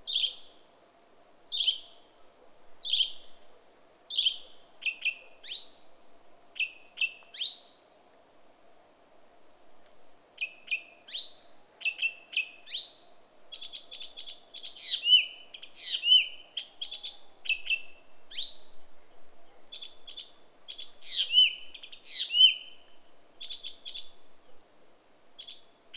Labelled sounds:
Blyth's Reed Warbler (Acrocephalus dumetorum)